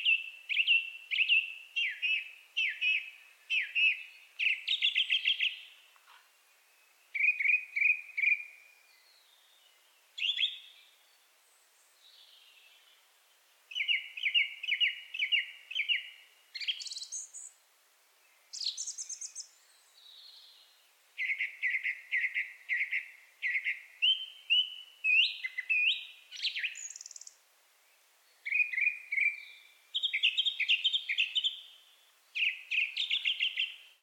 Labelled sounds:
Song Thrush (Turdus philomelos)
- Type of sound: song